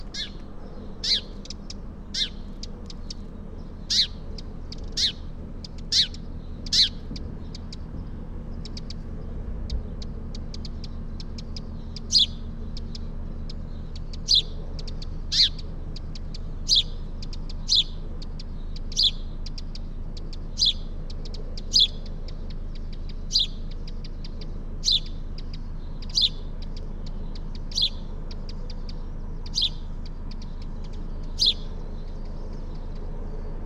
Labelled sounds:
House Sparrow (Passer domesticus)
- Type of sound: call, song
- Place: Near Bandon, County Cork, Ireland
- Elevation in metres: 10
- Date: 2022-05-21 07:00